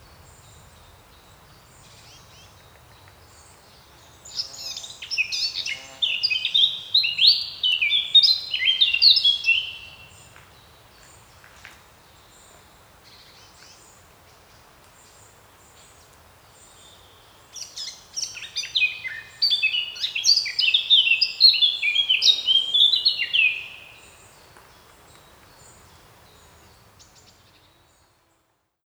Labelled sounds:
Eurasian Blackcap (Sylvia atricapilla)
- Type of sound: song